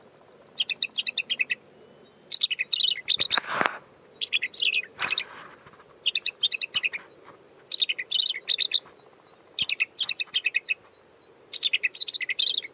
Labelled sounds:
Melodious Lark (Mirafra cheniana)
- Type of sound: song
- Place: Vaalbank, Brandfort, Free State, South Africa
- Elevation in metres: 1500
- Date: 2016-09-23 09:00
- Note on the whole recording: recorded with voice recorder. Sitting on fence and call